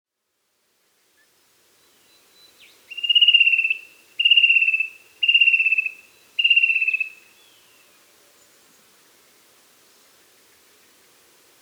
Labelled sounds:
Fan-tailed Cuckoo (Cacomantis flabelliformis)
- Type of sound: song
- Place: Waterhouse, Dorset Council, Tasmania, Australia
- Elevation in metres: 40
- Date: 2019-10-09 09:00